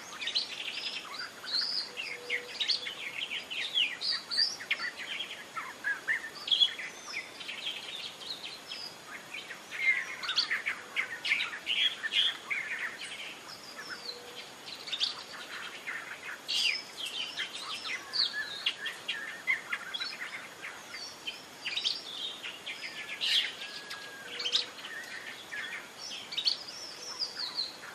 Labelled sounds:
Long-tailed Mockingbird (Mimus longicaudatus)